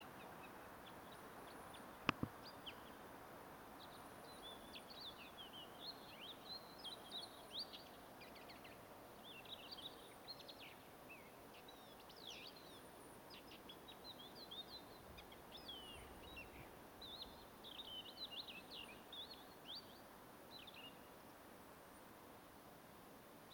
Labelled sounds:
Crested Lark (Galerida cristata)
- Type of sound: song
- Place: 's-Hertogenbosch, 's-Hertogenbosch, Noord-Brabant, Netherlands
- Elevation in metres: 0
- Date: 2015-03-22 17:59